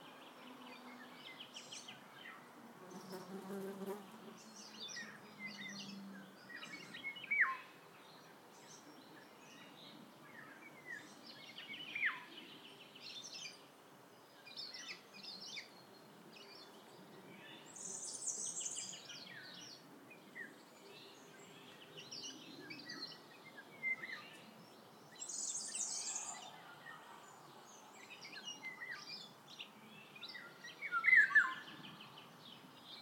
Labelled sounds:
Eurasian Golden Oriole (Oriolus oriolus)